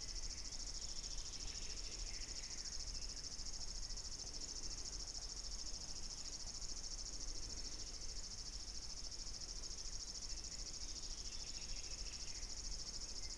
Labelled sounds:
River Warbler (Locustella fluviatilis)
- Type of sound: Song